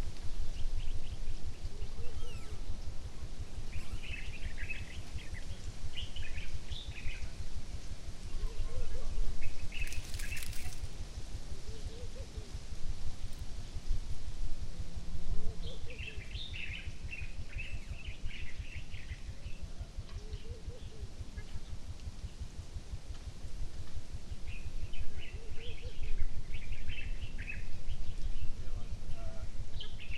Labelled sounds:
Common Bulbul (Pycnonotus barbatus)
- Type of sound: song